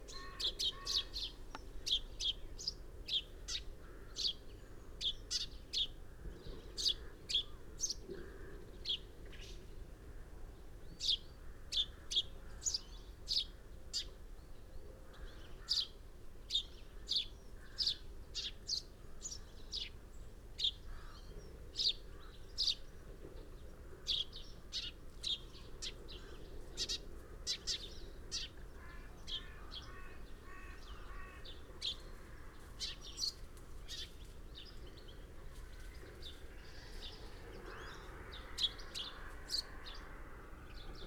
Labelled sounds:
Eurasian Tree Sparrow (Passer montanus)
- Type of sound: call
- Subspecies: montanus
- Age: adult
- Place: Ryedale District, (near Helperthorpe), North Yorkshire, England, United Kingdom
- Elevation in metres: 80
- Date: 2019-10-30 07:49
- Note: Tree sparrow call ... parabolic ... not filtered ... background noise